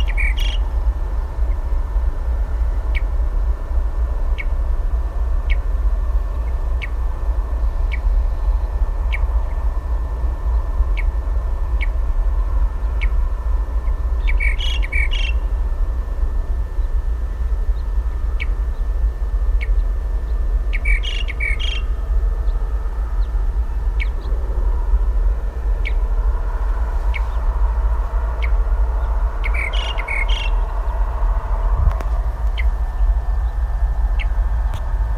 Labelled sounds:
Western Meadowlark (Sturnella neglecta)
- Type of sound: call